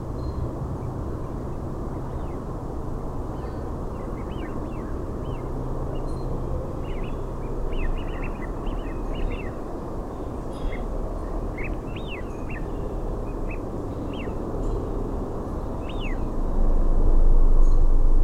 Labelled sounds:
Eurasian Wigeon (Mareca penelope)
- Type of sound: flight call, nocturnal flight call
- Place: Great Britain (near Winchester), Hampshire, England, United Kingdom
- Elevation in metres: 40
- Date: 2020-03-24 19:39